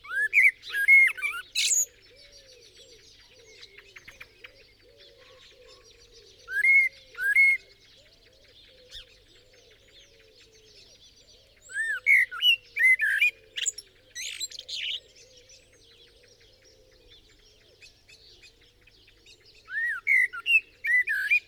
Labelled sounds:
Common Blackbird (Turdus merula)
- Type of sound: song